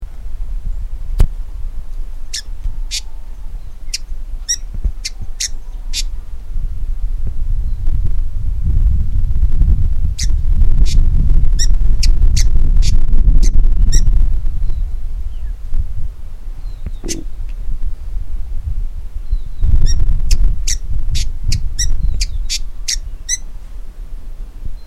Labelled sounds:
Hooded Visorbearer (Augastes lumachella)
- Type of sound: song
- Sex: male
- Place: Chapada Diamantina. Pai Inácio/Lençois trail, Brazil
- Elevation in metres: 750
- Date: 2010-02-09 07:00